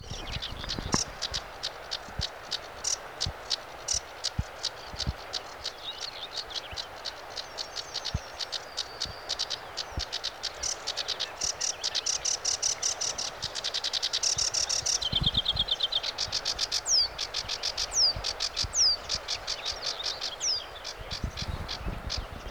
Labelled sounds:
Sedge Warbler (Acrocephalus schoenobaenus)
- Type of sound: song
- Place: Gedser, Kroghage, Denmark
- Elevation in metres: 2
- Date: 2010-06-05 05:19